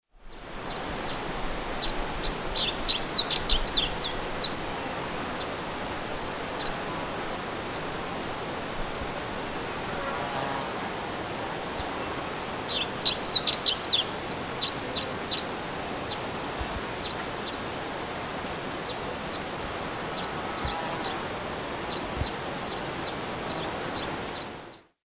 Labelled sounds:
Alpine Accentor (Prunella collaris)
- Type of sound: song
- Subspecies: fennelli
- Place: Yushan National Park, Taiwan
- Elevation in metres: 3600
- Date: 2010-06-30 08:00